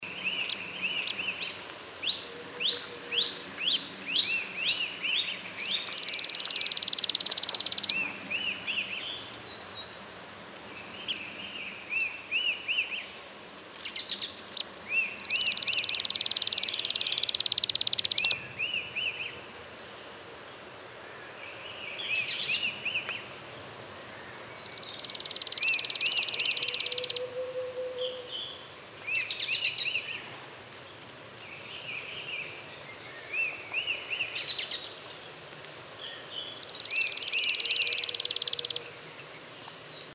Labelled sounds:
Streak-capped Antwren (Terenura maculata)
- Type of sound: rattle
- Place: Parque do Zizo, Sao Paulo state, Brazil
- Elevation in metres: 700
- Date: 2006-11-09 06:17
- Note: Humid forest with much bamboo